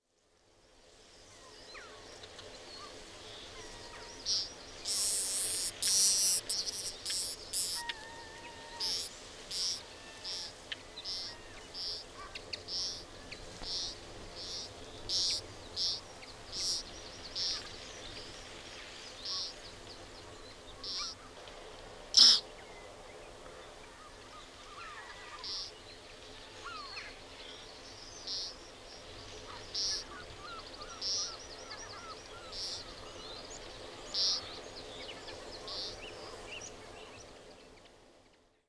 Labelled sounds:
Northern Wheatear (Oenanthe oenanthe)
- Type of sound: alarm call, begging call, call
- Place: De Tuintjes (near De Cocksdorp), Texel, Noord-Holland, Netherlands
- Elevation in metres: 0
- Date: 2023-06-03 8:17